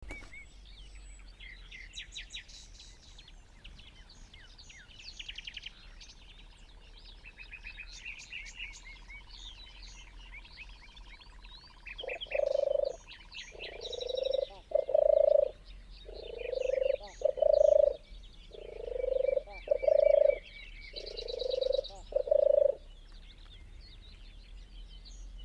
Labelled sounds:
European Turtle Dove (Streptopelia turtur)
- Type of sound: song
- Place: Kakheti, Georgia
- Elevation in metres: 380
- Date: 2009-06-01 11:00